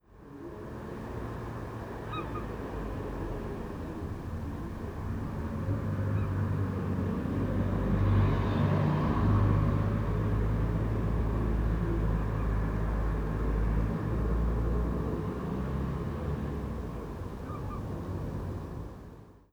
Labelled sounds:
Greater White-fronted Goose (Anser albifrons)
- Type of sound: flight call, nocturnal flight call
- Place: Feuguerolles-Bully (Feuguerolles bourg), Calvados, Normandie, France
- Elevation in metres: 60
- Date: 2023-03-03 20:46